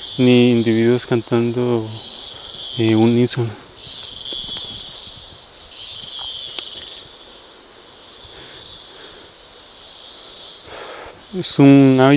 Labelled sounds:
Long-billed Hermit (Phaethornis longirostris)
- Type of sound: song